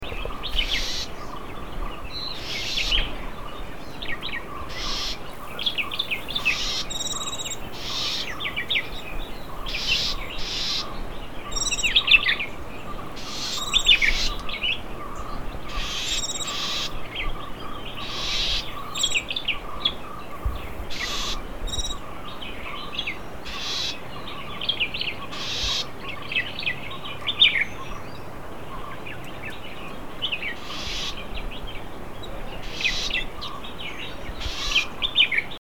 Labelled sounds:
Blyth's Reed Warbler (Acrocephalus dumetorum)
- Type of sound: call
- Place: Sighur Ghat road, Tamil Nadu, India
- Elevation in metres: 1500
- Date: 2010-01-22